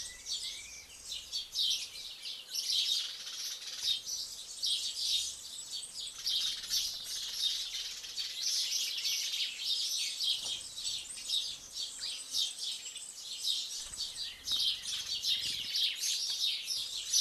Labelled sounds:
House Sparrow (Passer domesticus)